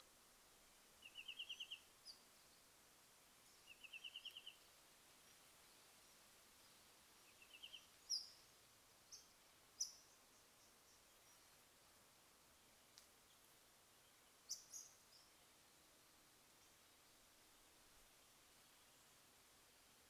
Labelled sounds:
New Holland Honeyeater (Phylidonyris novaehollandiae)
- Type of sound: call
- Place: Victoria Dam (near Canning Mills), Western Australia, Australia
- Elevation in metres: 170
- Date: 2021-05-08 09:00
- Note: High-pass filter run in Audacity to remove background noise. Numerous individuals flying between trees above and next to the recordist. Weather cold (14-15 degrees Celsius) and sunny, no cloud cover